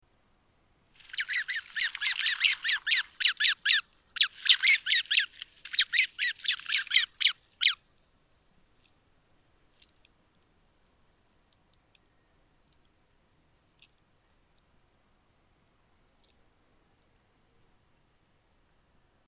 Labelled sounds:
Volcano Junco (Junco vulcani)
- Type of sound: call
- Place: Cerro de la Muerte, Costa Rica
- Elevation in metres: 3300
- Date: 2011-02-05 16:20
- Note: natural vocalization; calls given as one bird of a pair flew to the other, a la pair excitement calls in Brush-Finches. Playback of this cut was immediate and agressive